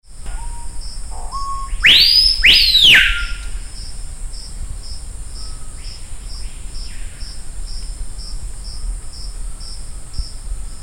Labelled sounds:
Screaming Piha (Lipaugus vociferans)
- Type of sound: lekking
- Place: near Santa Rosa, Madre de Dios, Peru
- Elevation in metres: 350
- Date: 2008-03-23 9:40